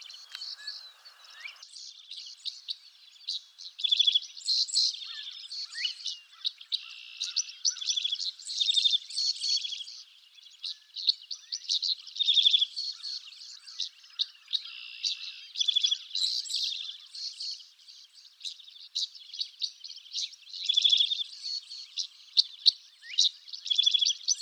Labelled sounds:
Dickcissel (Spiza americana)